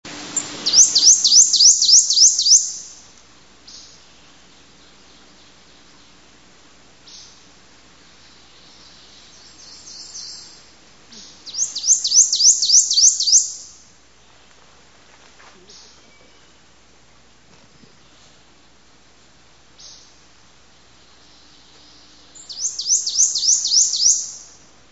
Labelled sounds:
Prothonotary Warbler (Protonotaria citrea)
- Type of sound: song
- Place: Dot & Brooks Evert Trail, Burlington County, NJ, United States
- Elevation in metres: 15
- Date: 2005-04-11